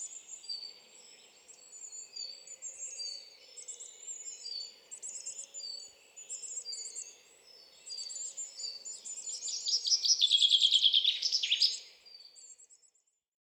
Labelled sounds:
Common Chaffinch (Fringilla coelebs)
- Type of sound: song